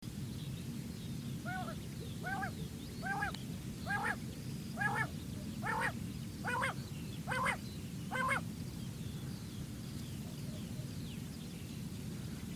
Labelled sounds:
Common Quail (Coturnix coturnix)
- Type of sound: call
- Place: Hantsavichy District, Brest Region, Belarus
- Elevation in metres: 150
- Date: 2014-07-28 06:30